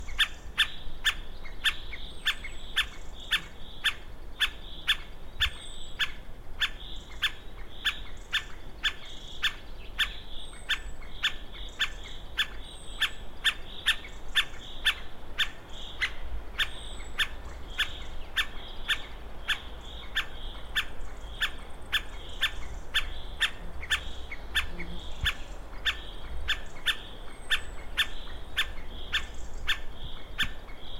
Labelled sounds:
Eurasian Three-toed Woodpecker (Picoides tridactylus)
- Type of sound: alarm call
- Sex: female, male
- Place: Gmina Komańcza, sanocki, Województwo podkarpackie, Poland
- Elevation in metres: 550
- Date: 2018-06-27 18:00
- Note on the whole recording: spruce forest, same as XC425832, female in background